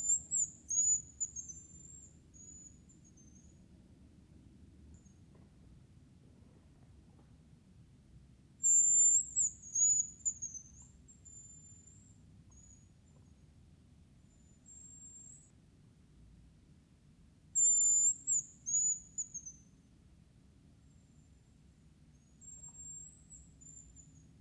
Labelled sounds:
Hazel Grouse (Tetrastes bonasia)
- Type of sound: song